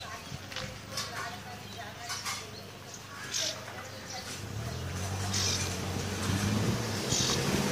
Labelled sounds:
Blyth's Reed Warbler (Acrocephalus dumetorum)
- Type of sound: call
- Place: Mysuru, Mysuru, Karnataka, India
- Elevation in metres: 750
- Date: 2018-11-25 08:00